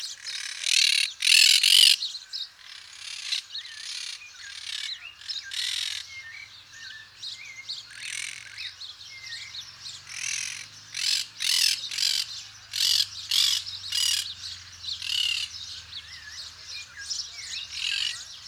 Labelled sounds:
Monk Parakeet (Myiopsitta monachus)
- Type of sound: call
- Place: San Agustín de las Juntas, San Agustín de las Juntas, Oaxaca, Mexico
- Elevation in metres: 1500
- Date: 2022-06-12 15:26